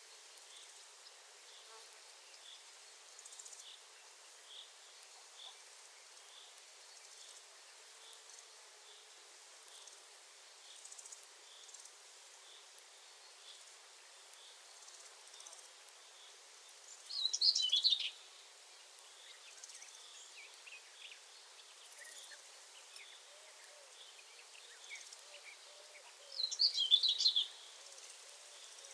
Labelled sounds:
Common Whitethroat (Curruca communis)
- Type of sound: song